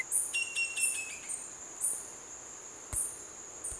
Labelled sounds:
Cinnamon Woodpecker (Celeus loricatus)
- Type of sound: song
- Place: Junín, Nariño, Colombia
- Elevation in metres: 720
- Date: 2020-01-10 09:20
- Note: Grabación realizada con smartphone Samsung galaxy J5 Aplicación RecforgeII, bosque primario a 100 metros del Río Ñambí, se logró observar el ave en dosel a unos 25 mts. Sólo la parte de abajo se veía parte del vientre color beige con pequeñas manchas, cola ligeramente larga y las alas grisaseas sobresaliendo del cuerpo en forma puntiaguda. Su canto no tenía una frecuencia de tiempo pero al imitar con silbidos las notas saltó de una copa a otra y respondí a la imitación